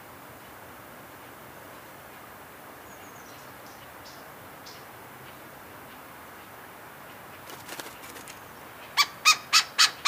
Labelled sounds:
Gila Woodpecker (Melanerpes uropygialis)
- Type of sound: call